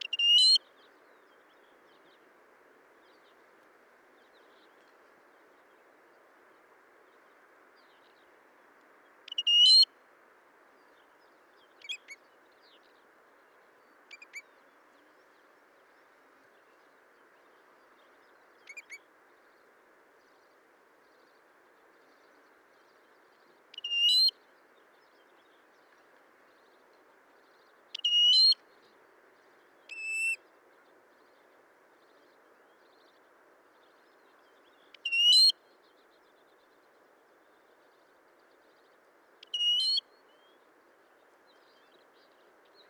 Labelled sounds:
American Golden Plover (Pluvialis dominica)
- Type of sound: alarm call